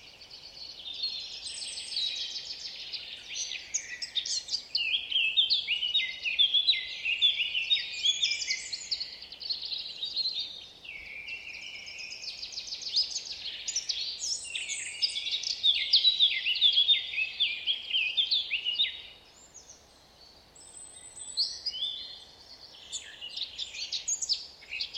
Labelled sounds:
Eurasian Blackcap (Sylvia atricapilla)
- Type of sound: song